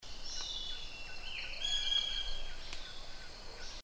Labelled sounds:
Crimson-winged Woodpecker (Picus puniceus)
- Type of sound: song
- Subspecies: observandus
- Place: Ulu Mudah, Kedah (nr Earth Lodge), Malaysia
- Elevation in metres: 120
- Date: 2011-11-14 07:10